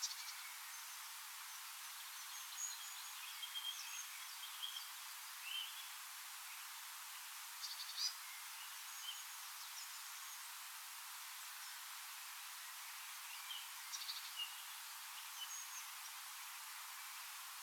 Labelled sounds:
Eurasian Blue Tit (Cyanistes caeruleus)